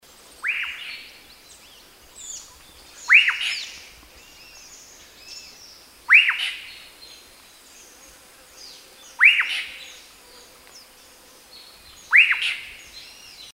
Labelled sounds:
Yellow-breasted Boubou (Laniarius atroflavus)
- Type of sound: Duet, song
- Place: Mount Cameroon, Cameroon
- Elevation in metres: 1300
- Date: 2012-03-27
- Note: two birds just below the treeline